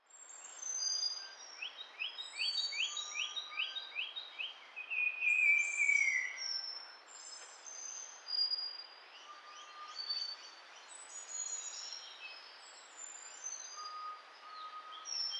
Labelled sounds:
Rufous-throated Partridge (Arborophila rufogularis)
- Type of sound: song
- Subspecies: euroa
- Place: Phou Sam Soum, Xiangkhouang, Laos
- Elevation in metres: 2200
- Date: 2023-04-24 06:00
- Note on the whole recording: Singing twice, distant, in response to playback